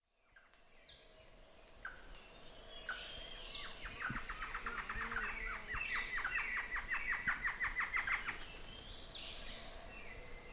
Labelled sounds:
Black-headed Trogon (Trogon melanocephalus)
- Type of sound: song
- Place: Estacion Biologica Las Guacamayas, Guatemala
- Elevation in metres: 60
- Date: 2018-07-28 06:30